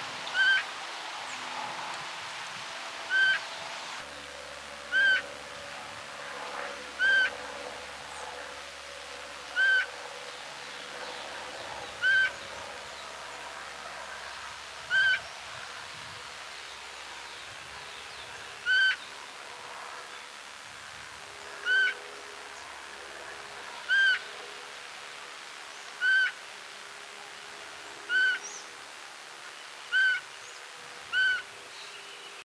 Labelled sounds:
Variable Antshrike (Thamnophilus caerulescens)